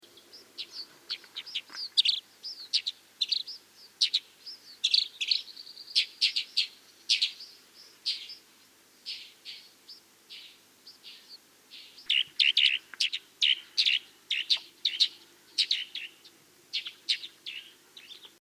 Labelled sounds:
Alpine Accentor (Prunella collaris)
- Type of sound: call
- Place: Karwendelspitze, Mittenwald, Upper Bavaria, Bavaria, Germany
- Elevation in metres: 2300
- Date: 2014-07-06 07:00